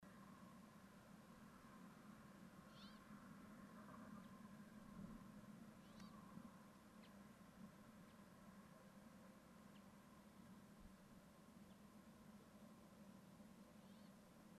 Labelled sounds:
Brambling (Fringilla montifringilla)
- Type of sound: nocturnal flight call
- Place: Białystok, Białystok, podlaskie, Poland
- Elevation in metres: 150
- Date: 2019-11-02 01:00